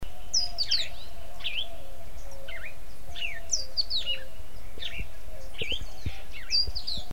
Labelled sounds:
Verdin (Auriparus flaviceps)
- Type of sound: song
- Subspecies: lamprocephalus
- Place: Comondu, Baja Sur, Mexico
- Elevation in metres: 200
- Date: 2007-03-17 09:00